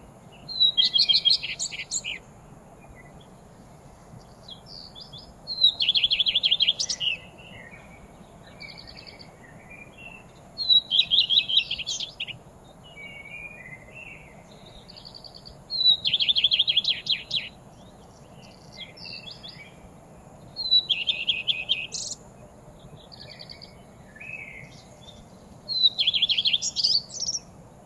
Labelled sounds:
Common Redstart (Phoenicurus phoenicurus)
- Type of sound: song